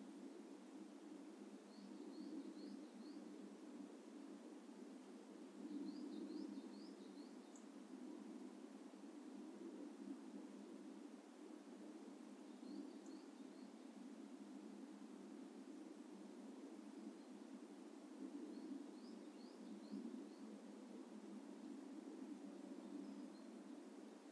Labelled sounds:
Coal Tit (Periparus ater)
- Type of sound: call